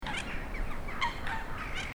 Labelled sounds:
Mandarin Duck (Aix galericulata)
- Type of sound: flight call
- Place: Great Britain (near Empingham), Rutland, England, United Kingdom
- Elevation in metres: 70
- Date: 2020-02-12 09:00
- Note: Flight call at beginning and end of clip from three birds (both sexes) flying overhead